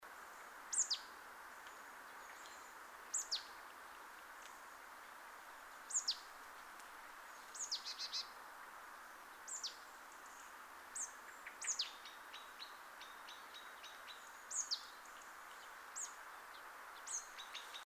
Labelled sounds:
Marsh Tit (Poecile palustris)
- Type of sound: call
- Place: Northaw, Herts, United Kingdom
- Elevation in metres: 120
- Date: 2016-12-14 09:14